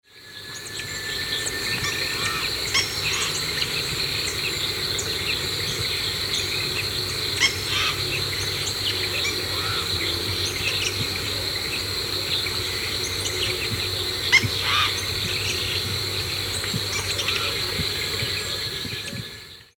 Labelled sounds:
Little Cuckoo (Coccycua minuta)
- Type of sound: call
- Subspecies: gracilis
- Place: Los Ríos: 'Río Palenque Science Center', Ecuador
- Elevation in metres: 200
- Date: 1995-12-02 18:00